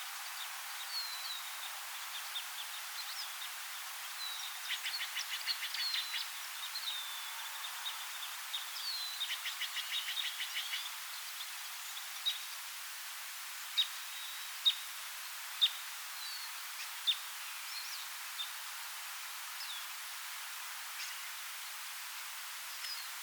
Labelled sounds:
Red Crossbill (Loxia curvirostra)
- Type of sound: call
- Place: Lumos Winery, Wren, Benton County, Oregon, United States
- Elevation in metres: 160
- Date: 2021-03-06 08:50